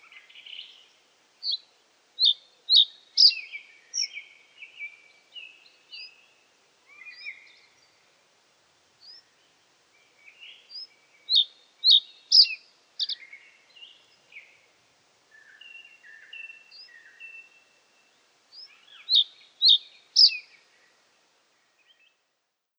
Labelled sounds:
Common Reed Bunting (Emberiza schoeniclus)
- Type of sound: song